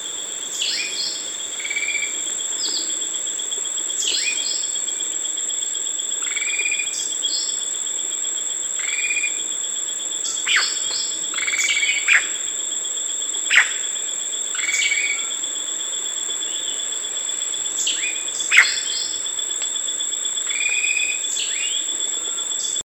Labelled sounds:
Zimmer's Tody-Tyrant (Hemitriccus minimus)
- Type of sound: song